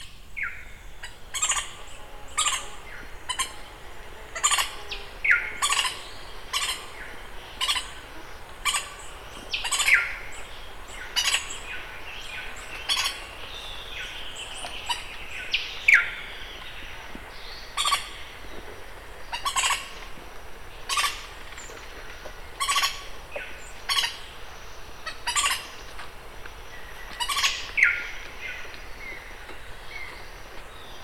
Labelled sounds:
Crimson-crested Woodpecker (Campephilus melanoleucos)
- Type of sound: call
- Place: Gavilan road, Amazonas, Venezuela
- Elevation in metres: 100
- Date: 1997-03-28 07:00
- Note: ID certainty 100%. (Archiv. tape 58 side A track 7 seq. A)